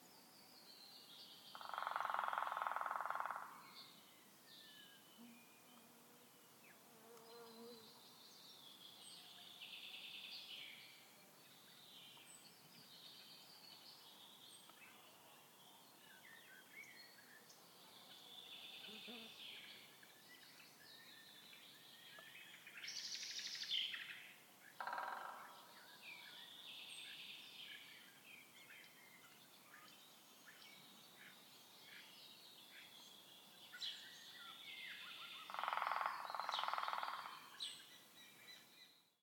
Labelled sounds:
Lesser Spotted Woodpecker (Dryobates minor)
- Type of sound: drumming
- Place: Poleski NP, Gmina Urszulin, Włodawa County, Lublin Voivodeship, Poland
- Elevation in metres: 170
- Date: 2024-04-15 14:00